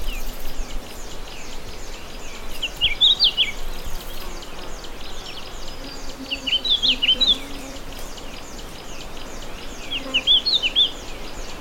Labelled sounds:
Bianchi's Warbler (Phylloscopus valentini)
- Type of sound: song